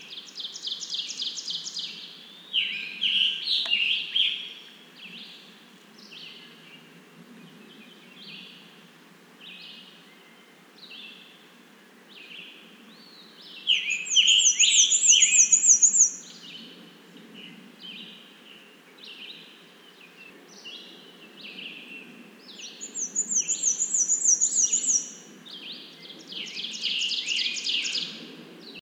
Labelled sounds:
Black-and-white Warbler (Mniotilta varia)
- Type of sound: song